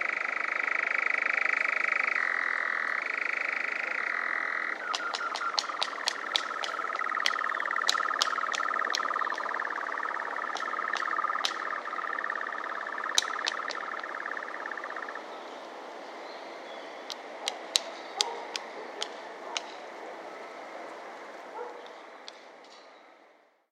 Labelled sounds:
European Nightjar (Caprimulgus europaeus)
- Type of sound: song